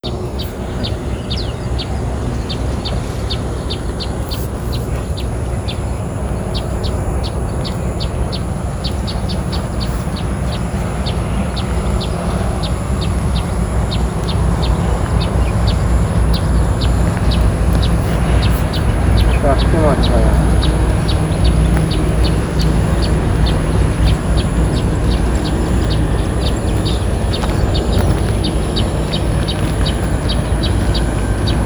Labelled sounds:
Baya Weaver (Ploceus philippinus)
- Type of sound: alarm call, call, duet
- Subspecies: burmanicus
- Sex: female, male
- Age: adult, juvenile
- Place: Singur, Hooghly, West Bengal, India
- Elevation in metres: 30
- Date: 2023-09-17 06:38
- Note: Huge flocks of Bayas and not afraid of humans, feeding while humans walking beside them, One singular flock consists of about 34-48 individuals, and there are 5-6 flocks like this scattered in a rather small grassland